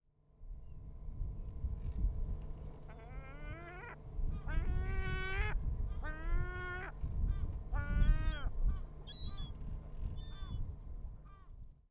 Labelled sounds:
Lesser Black-backed Gull (Larus fuscus)
- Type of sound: call
- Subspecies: fuscus
- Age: adult
- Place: Stockholm, Stockholm Municipality, Stockholms län, Sweden
- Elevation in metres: 20
- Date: 2021-08-08 11:30
- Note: Baltic Gull long call